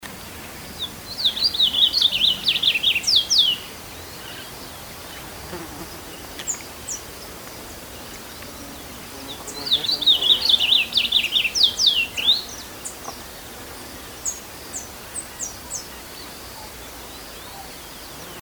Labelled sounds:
Ultramarine Grosbeak (Cyanoloxia brissonii)
- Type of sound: song
- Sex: male
- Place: Varginha, Varginha, Minas Gerais, Brazil
- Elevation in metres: 900
- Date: 2014-12-20 16:00